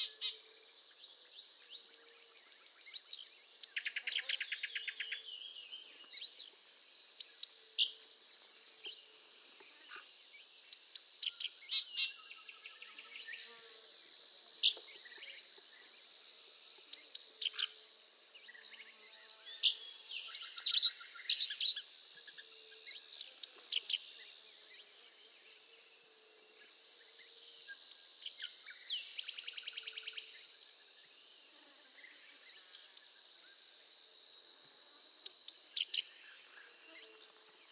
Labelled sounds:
Five-striped Sparrow (Amphispizopsis quinquestriata)
- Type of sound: song